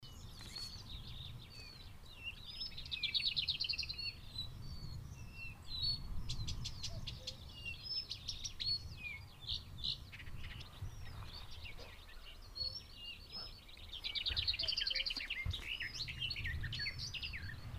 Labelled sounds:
Blyth's Reed Warbler (Acrocephalus dumetorum)
- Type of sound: song
- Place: Ottenby, Öland, Sweden
- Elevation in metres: 10
- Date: 2014-05-19 12:00